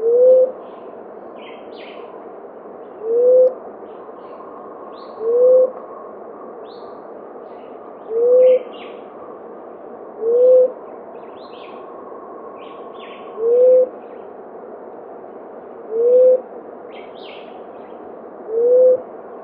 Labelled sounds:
Blue-headed Quail-Dove (Starnoenas cyanocephala)
- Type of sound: song